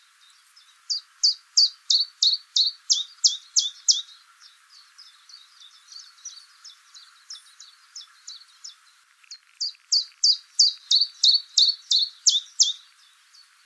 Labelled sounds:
Common Chiffchaff (Phylloscopus collybita)
- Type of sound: song
- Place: Bentveld, Zandvoort, Noord-Holland, Netherlands
- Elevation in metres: 0
- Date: 2017-03-28 10:00